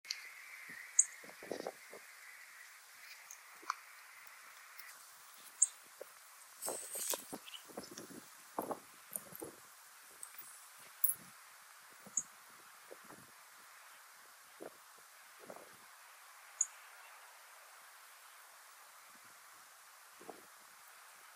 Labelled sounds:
Little Bunting (Emberiza pusilla)
- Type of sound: call
- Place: Shooting Gallery, North Ronaldsay, Orkney, Scotland, United Kingdom
- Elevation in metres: 10
- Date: 2022-09-13 17:00
- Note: High pass filter, minor noise reduction